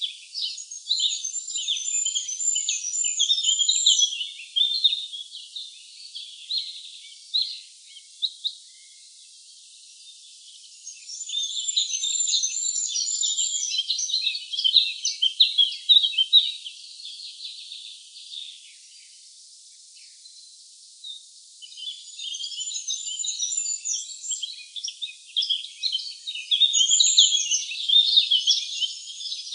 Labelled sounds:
Goldcrest (Regulus regulus)
- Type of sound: song